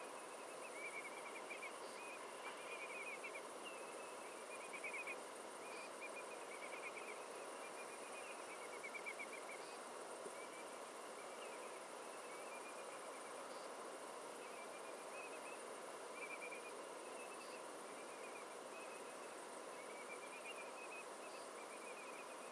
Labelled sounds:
Eurasian Whimbrel (Numenius phaeopus)
- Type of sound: nocturnal flight call